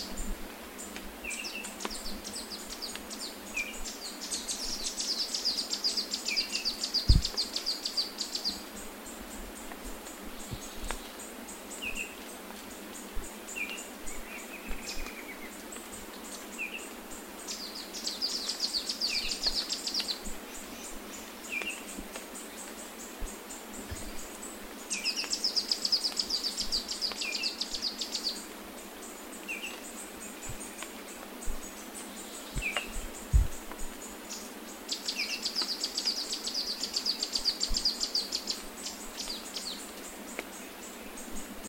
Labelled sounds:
Streak-capped Antwren (Terenura maculata)
- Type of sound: song